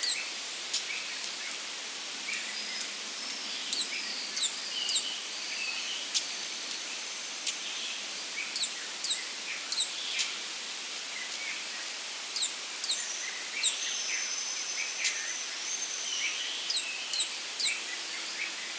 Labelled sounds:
Versicolored Emerald (Chrysuronia versicolor)